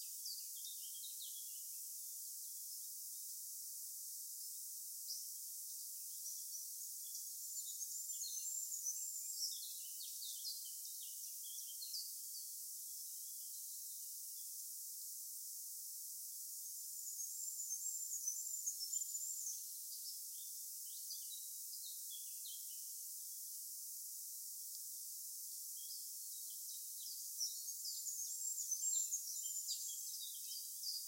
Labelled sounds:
Goldcrest (Regulus regulus)
- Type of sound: song